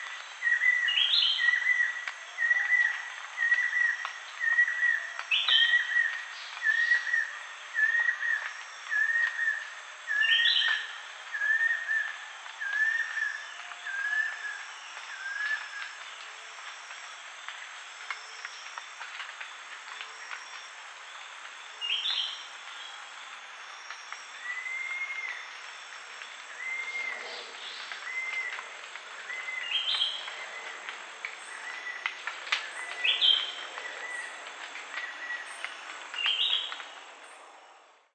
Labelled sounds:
Banded Kingfisher (Lacedo pulchella)
- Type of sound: song
- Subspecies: pulchella
- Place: Johor, Panti Forest Reserve, Bunker Trail, Malaysia
- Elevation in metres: 10
- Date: 2015-05-17 08:30